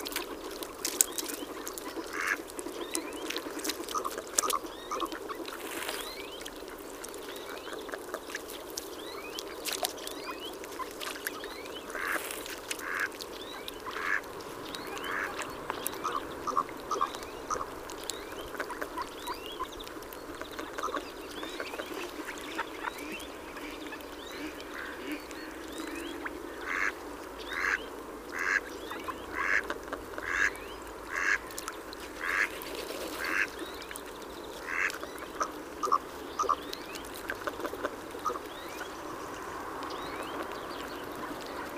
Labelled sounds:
Common Merganser (Mergus merganser)